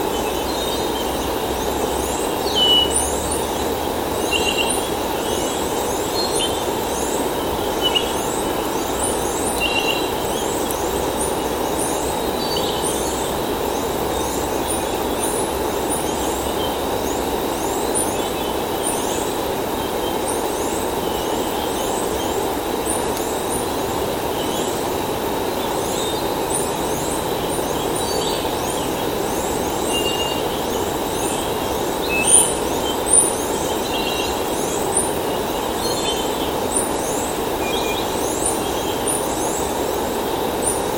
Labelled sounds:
Andean Solitaire (Myadestes ralloides)
- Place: Popayán, Popayán, Cauca, Colombia
- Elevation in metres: 1500
- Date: 2021-10-05 5:36